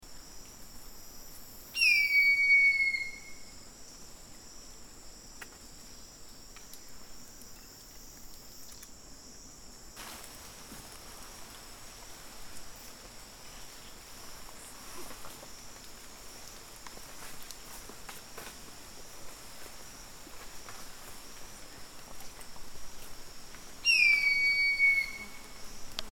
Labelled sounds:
Slate-colored Hawk (Buteogallus schistaceus)
- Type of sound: call
- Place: Cocha Cashu Biological Station, Manu National Park, Peru
- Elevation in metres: 340
- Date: 2017-06-23 10:30
- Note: -Se quitaron 30 segundos entre las dos vocalizaciones que se presentan en el audio. -Hábitat: bosque maduro. A 25-30 m del suelo. -Cuando se le avistó y grabó estuvo cerca de una tropa de mono araña (Ateles chamek) y coto mono (Alouatta sara), duró poco tiempo cerca de ellos (2 minutos aproximadamente) y luego se fue. -Se observó un individuo adulto. -Sexo desconocido